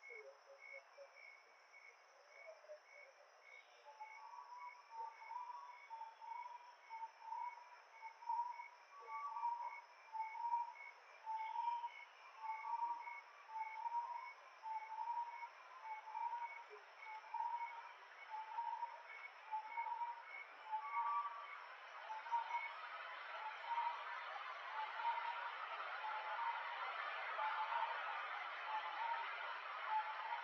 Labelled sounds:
Starred Wood Quail (Odontophorus stellatus)
- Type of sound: song